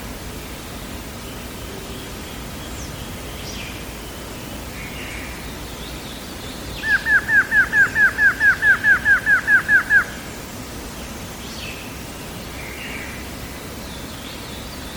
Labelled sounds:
Variable Antshrike (Thamnophilus caerulescens)
- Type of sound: song